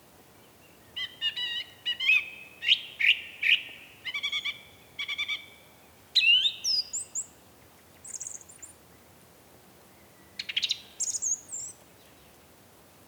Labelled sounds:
Song Thrush (Turdus philomelos)
- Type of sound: song